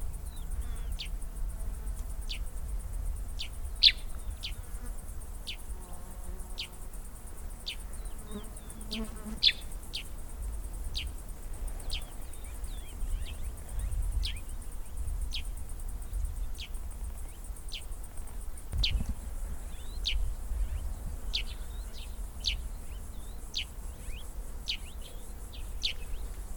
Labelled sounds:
Yellow-throated Sparrow (Gymnoris xanthocollis)